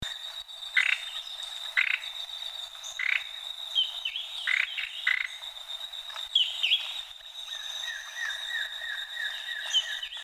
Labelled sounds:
Ochre-faced Tody-Flycatcher (Poecilotriccus plumbeiceps)
- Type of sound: call, song
- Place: Sao Jose dos Campos, state of Sao Paulo, Brazil
- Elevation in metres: 700
- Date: 2011-06-22 09:30